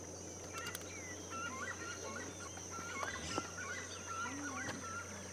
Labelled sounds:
Southern Screamer (Chauna torquata)
- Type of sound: call
- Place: southeast of Corumbá, Mato Grosso do Sul, Brazil
- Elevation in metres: 90
- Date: 2016-11-06 18:30